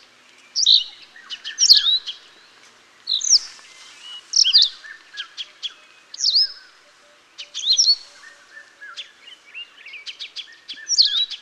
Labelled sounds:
Wood Pipit (Anthus nyassae)
- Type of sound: song